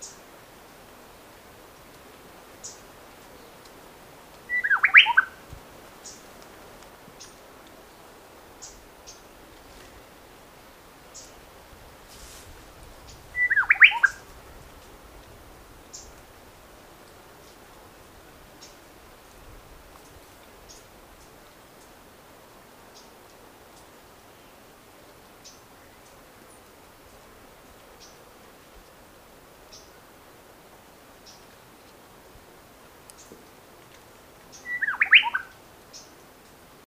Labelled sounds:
Whiskered Wren (Pheugopedius mystacalis)
- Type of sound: song